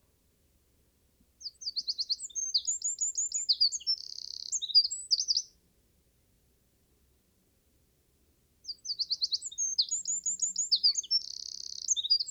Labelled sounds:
Eurasian Wren (Troglodytes troglodytes)
- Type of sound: song